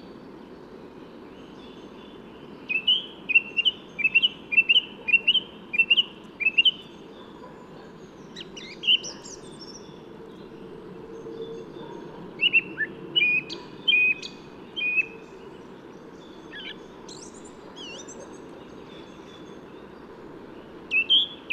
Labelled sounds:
Song Thrush (Turdus philomelos)
- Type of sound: song